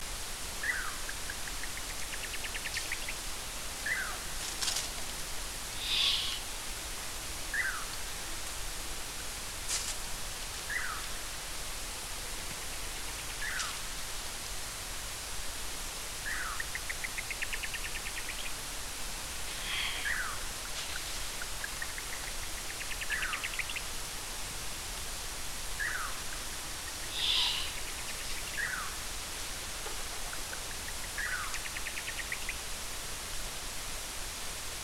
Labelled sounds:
Buff-collared Nightjar (Antrostomus ridgwayi)
- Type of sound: song
- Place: Volcán del Fuego, Jalisco 1200 -, Mexico
- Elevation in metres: 2800
- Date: 2002-03-26 06:00